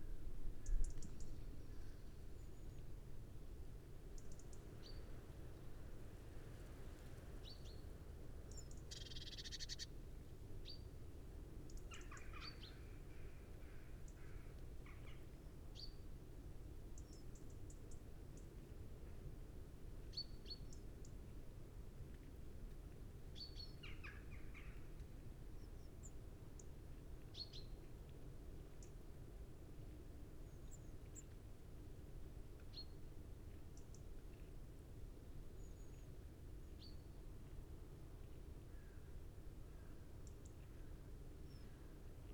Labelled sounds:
Eurasian Blue Tit (Cyanistes caeruleus)
- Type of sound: call